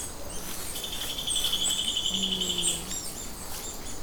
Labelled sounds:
Trilling Gnatwren (Ramphocaenus melanurus)
- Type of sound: song
- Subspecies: melanurus
- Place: Microregion of Caraguatatuba, São Paulo, Brazil
- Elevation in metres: 50
- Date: 2017-02-11 11:00